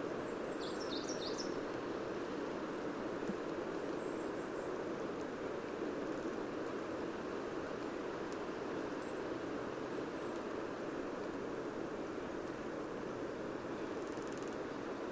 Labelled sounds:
Goldcrest (Regulus regulus)
- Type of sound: call